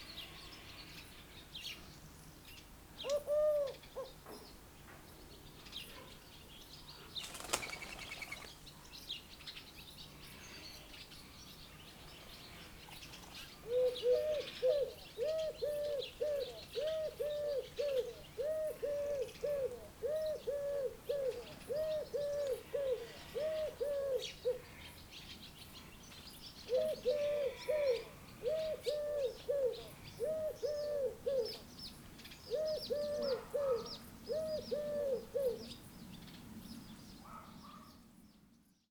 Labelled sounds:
Eurasian Collared Dove (Streptopelia decaocto)
- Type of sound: song